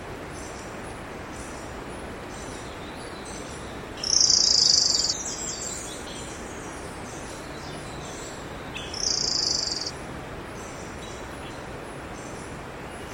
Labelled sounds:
White-sided Flowerpiercer (Diglossa albilatera)
- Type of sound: song
- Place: Santo Domingo, Mérida, Venezuela
- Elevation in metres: 2300
- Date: 2009-10-15 06:30